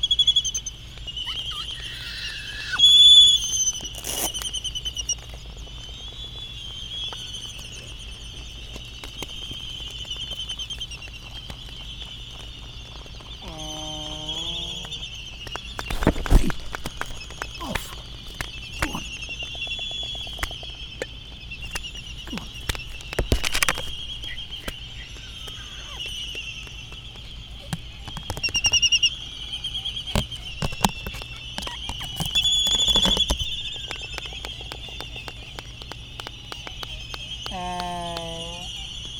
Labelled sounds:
Laysan Albatross (Phoebastria immutabilis)